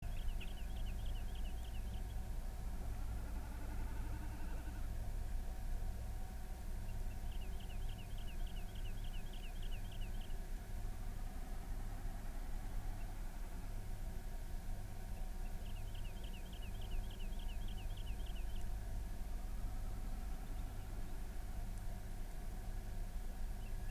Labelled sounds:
Common Snipe (Gallinago gallinago)
- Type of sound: song
- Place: Purovsky District, Yamalo-Nenets Autonomous Okrug, Russian Federation
- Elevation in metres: 110
- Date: 2018-06-09 19:00